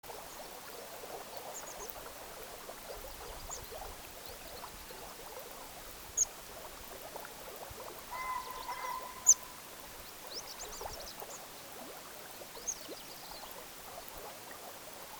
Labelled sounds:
Buff-bellied Pipit (Anthus rubescens)
- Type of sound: flight call
- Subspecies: japonicus
- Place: Khasanskiy rayon, Primorskiy kray, Russian Federation
- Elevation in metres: 130
- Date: 2015-05-08 08:00